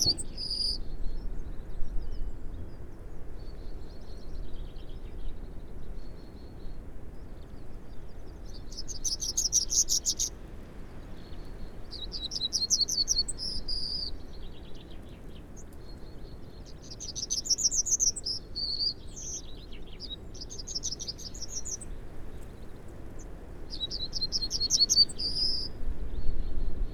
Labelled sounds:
Yellowhammer (Emberiza citrinella)
- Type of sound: song